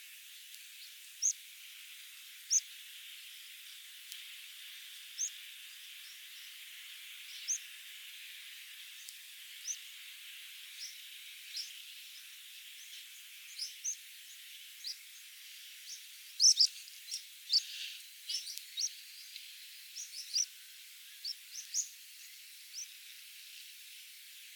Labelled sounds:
Water Pipit (Anthus spinoletta)